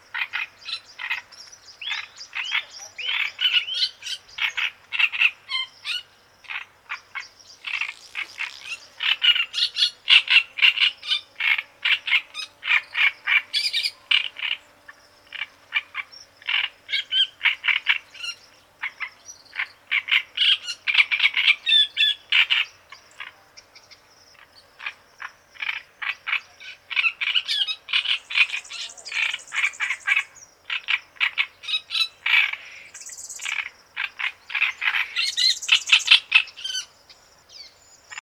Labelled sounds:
Great Reed Warbler (Acrocephalus arundinaceus)
- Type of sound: song